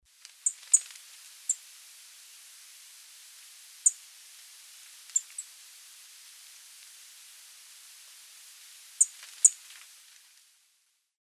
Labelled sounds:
Spectacled Whitestart (Myioborus melanocephalus)
- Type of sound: call
- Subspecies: ruficoronatus
- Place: Pichincha: Yanacocha, Volcán Pichincha, Ecuador
- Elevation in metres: 3500